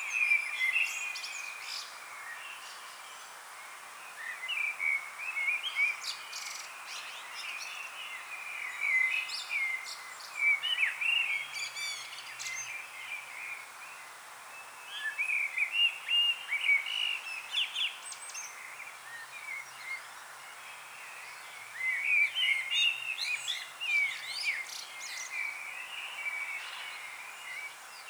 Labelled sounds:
Common Blackbird (Turdus merula)
- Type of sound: song